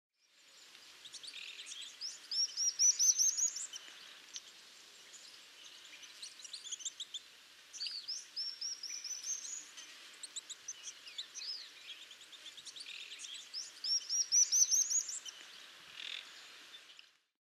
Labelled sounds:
Crowned Slaty Flycatcher (Griseotyrannus aurantioatrocristatus)
- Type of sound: song
- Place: North-east of Taco Pozo, Chaco, Argentina
- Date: 2013-10-22 17:00